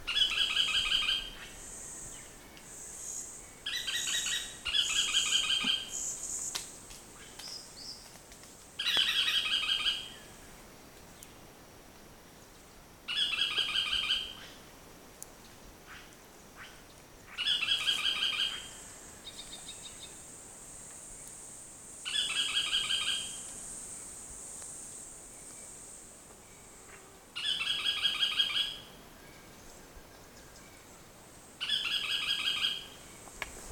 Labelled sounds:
White-eyed Foliage-gleaner (Automolus leucophthalmus)
- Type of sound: song
- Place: Reserva Ecológica de Guapi Açu (REGUA), RJ, Brazil
- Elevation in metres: 30
- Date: 2022-09-21 11:00